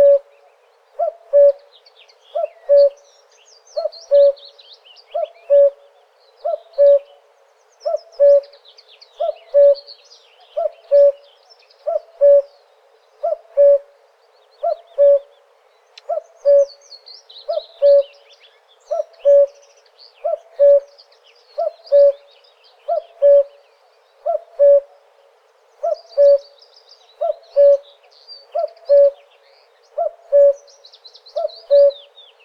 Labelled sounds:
Common Cuckoo (Cuculus canorus)
- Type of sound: song